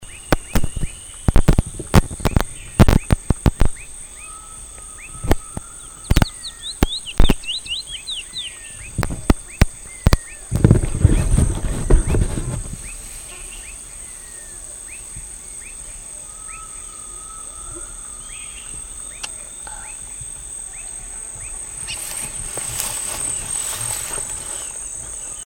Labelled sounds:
Chestnut-bellied Seed Finch (Sporophila angolensis)
- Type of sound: song
- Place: La Macarena, Meta, Colombia
- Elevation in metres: 280
- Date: 2013-10-02 09:00